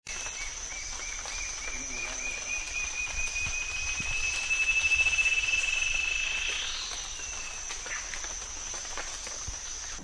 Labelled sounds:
Yellow-billed Jacamar (Galbula albirostris)
- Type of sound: song
- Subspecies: chalcocephala
- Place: Gareno Lodge, 80km east of Tena, Napo, Ecuador
- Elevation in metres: 400
- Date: 2007-07-03 7:00
- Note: After playback of its own call